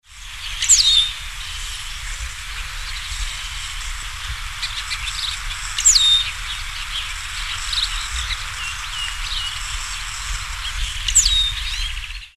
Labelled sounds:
Screaming Cowbird (Molothrus rufoaxillaris)
- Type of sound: song
- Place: Saladillo, Buenos Aires, Argentina
- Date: 2001-10-10